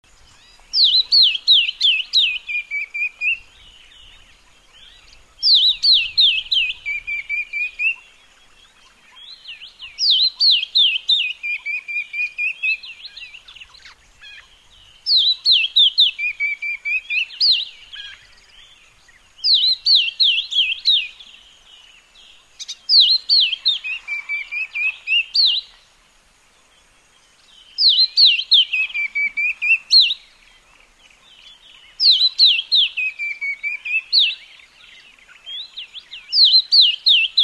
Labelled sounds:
White-browed Scrub Robin (Cercotrichas leucophrys)
- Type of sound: song
- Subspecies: zambesiana
- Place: Rwakobo Lodge, Uganda
- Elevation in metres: 1325
- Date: 2015-09-11 09:21
- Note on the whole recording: Not same individual as XC